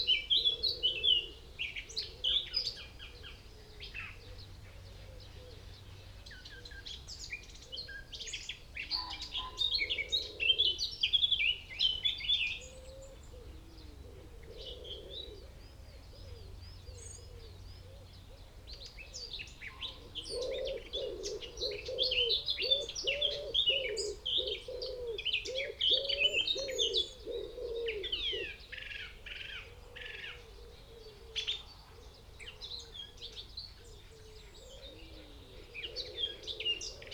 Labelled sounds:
Eurasian Blackcap (Sylvia atricapilla)
- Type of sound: song